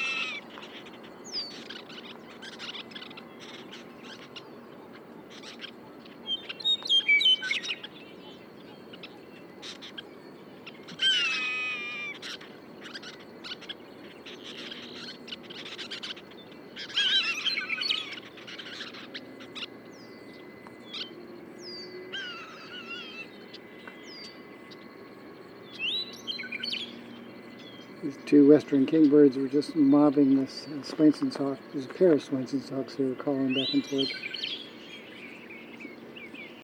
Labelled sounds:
Swainson's Hawk (Buteo swainsoni)
- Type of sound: call